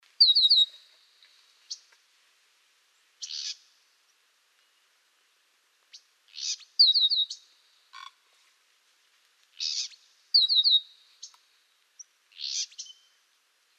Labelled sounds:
West Mexican Euphonia (Euphonia godmani)
- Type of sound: call
- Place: Cañón Cieneguilla, Alamos, Sonora, MX, Mexico
- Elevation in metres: 400
- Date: 2014-12-17 09:06
- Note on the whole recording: male calling from exposed branches high in a fig tree